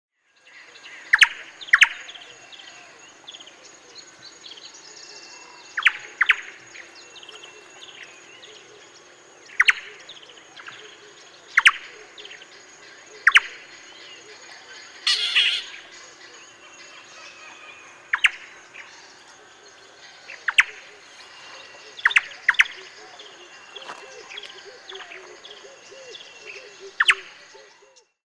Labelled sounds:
Crimson-breasted Shrike (Laniarius atrococcineus)
- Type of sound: song
- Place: Okavango river area, Rundu, Namibia
- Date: 2016-11-17 7:00